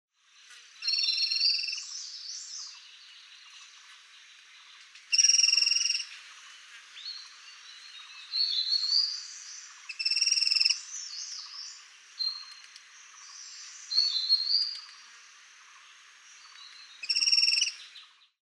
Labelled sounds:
White-browed Piculet (Sasia ochracea)